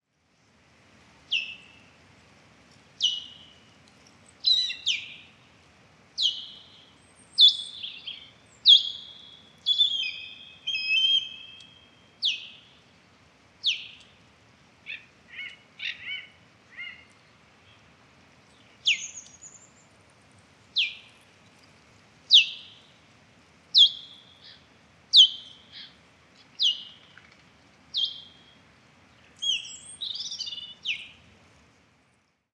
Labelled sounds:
Western Osprey (Pandion haliaetus)
- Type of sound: call
- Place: Fårskäret, Nordmaling Municipality, Västerbottens län, Sweden
- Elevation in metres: 0
- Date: 2023-05-06 17:00